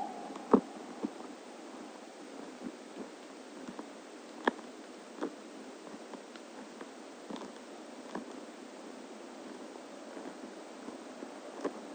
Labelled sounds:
Tawny Owl (Strix aluco)
- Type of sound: call